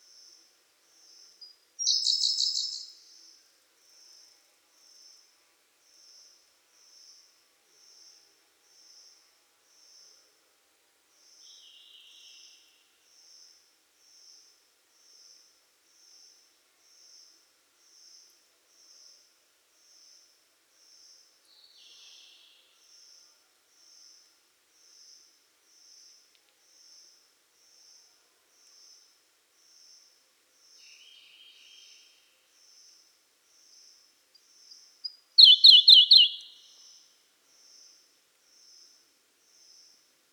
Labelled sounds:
Siberian Blue Robin (Larvivora cyane)
- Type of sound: song
- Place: Irkutsky District, Irkutskaya oblast, Russian Federation
- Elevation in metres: 550
- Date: 2019-06-17 21:00